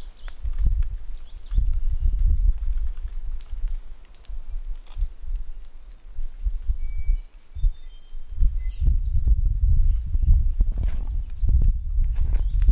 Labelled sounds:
Northern Tufted Flycatcher (Mitrephanes phaeocercus)
- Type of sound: call